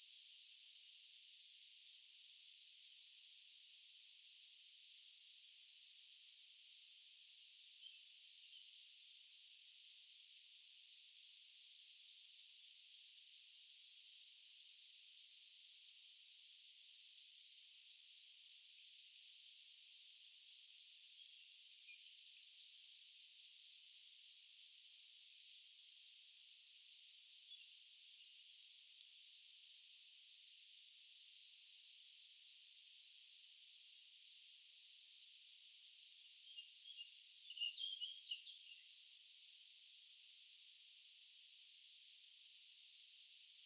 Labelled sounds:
European Robin (Erithacus rubecula)
- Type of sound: call